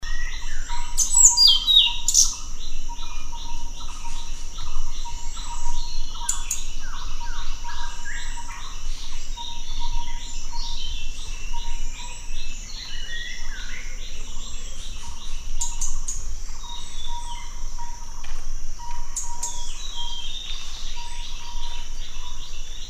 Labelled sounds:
Blue-throated Blue Flycatcher (Cyornis rubeculoides)
- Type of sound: song
- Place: Digboi Oilfields, Assam, India
- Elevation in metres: 240
- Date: 2011-04-09 08:10